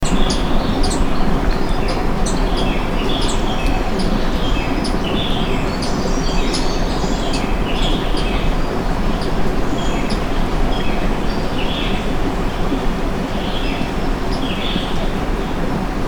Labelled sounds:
Malagasy Kingfisher (Corythornis vintsioides)
- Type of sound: call
- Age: adult
- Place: Amber Mountain National Park, Madagascar
- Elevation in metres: 1100
- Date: 2020-10-20 17:35